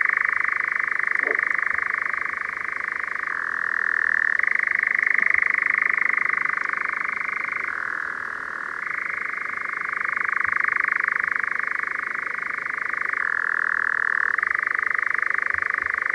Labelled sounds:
European Nightjar (Caprimulgus europaeus)
- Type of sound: song